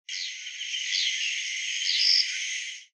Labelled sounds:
Green-backed Honeybird (Prodotiscus zambesiae)
- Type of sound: flight call
- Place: Wondo Genet, Ethiopia
- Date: 2015-12-17 16:00
- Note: Flight calls when bird was already quite far, too late to record when overhead